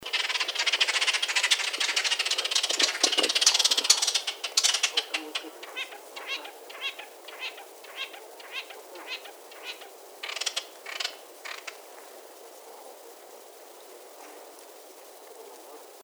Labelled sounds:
Grey-barred Wren (Campylorhynchus megalopterus)
- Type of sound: call, song
- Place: Cerro San Felipe, Oaxaca, Mexico
- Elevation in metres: 2900
- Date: 2015-01-27 12:00